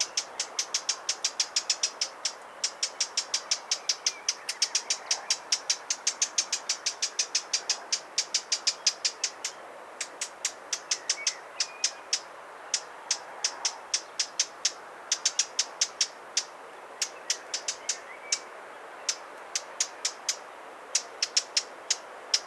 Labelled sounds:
Eurasian Blackcap (Sylvia atricapilla)